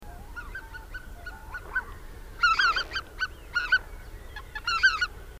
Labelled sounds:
Greater White-fronted Goose (Anser albifrons)
- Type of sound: flight call
- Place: Estonia, Baltic Sea near Merikula
- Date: 2010-04-30 11:30